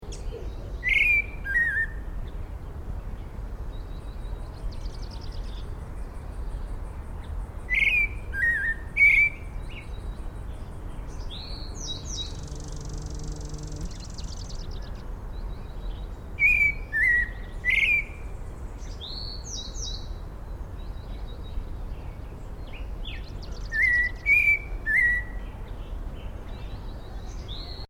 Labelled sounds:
Rufous-backed Thrush (Turdus rufopalliatus)
- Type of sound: song
- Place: Botanical Garden UNAM, Mexico
- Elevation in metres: 2300
- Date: 2006-06-13 8:20